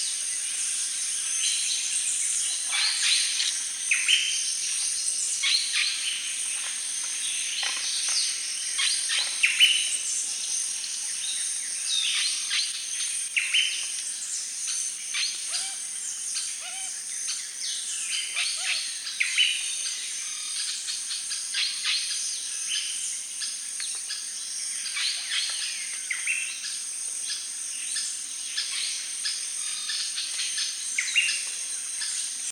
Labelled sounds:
Brownish Elaenia (Elaenia pelzelni)
- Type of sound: call